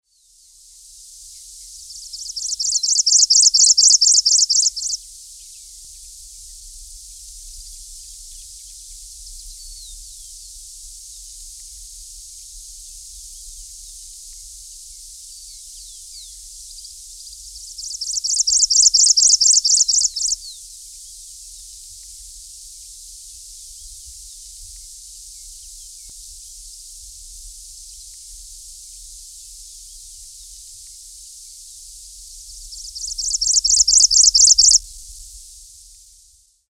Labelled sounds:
Carbonated Sierra Finch (Porphyrospiza carbonaria)
- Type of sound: song
- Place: Puerto Madryn, Chubut, Argentina
- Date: 2003-11-30